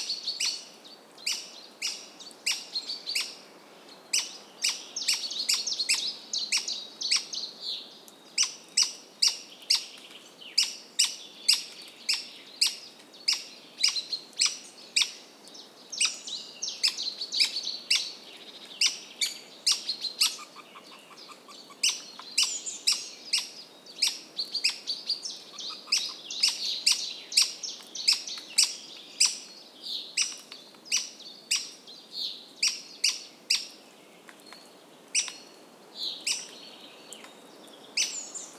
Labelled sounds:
Great Spotted Woodpecker (Dendrocopos major)
- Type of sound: call